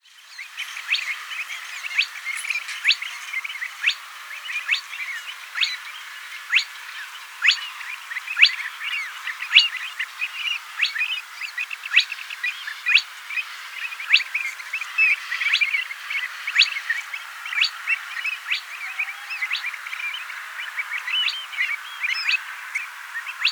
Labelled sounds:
Spotted Crake (Porzana porzana)
- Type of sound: song
- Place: Castricum, Castricum, Noord-Holland, Netherlands
- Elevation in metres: 0
- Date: 2018-07-01 00:30